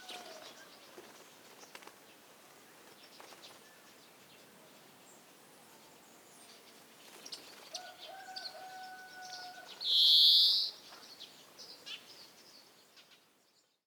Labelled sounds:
European Greenfinch (Chloris chloris)
- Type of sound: song